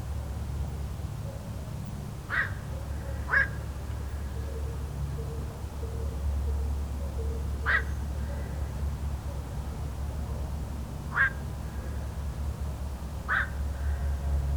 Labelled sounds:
Black-crowned Night Heron (Nycticorax nycticorax)
- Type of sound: nocturnal flight call